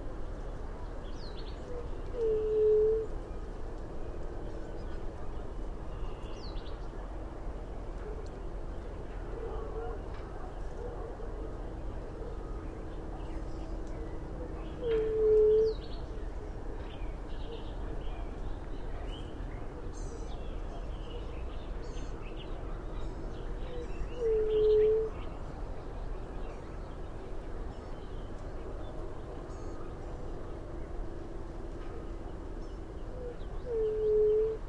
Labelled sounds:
White-tipped Dove (Leptotila verreauxi)
- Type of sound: song